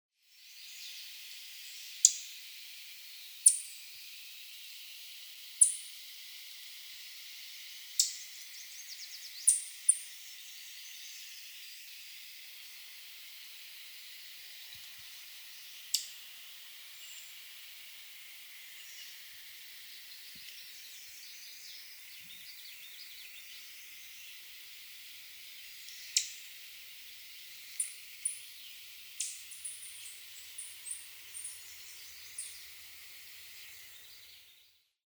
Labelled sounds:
Ovenbird (Seiurus aurocapilla)
- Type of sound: call
- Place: Moosehorn NWR, Baring Unit, Washington Co, Maine, United States
- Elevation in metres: 60
- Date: 2012-05-22 08:16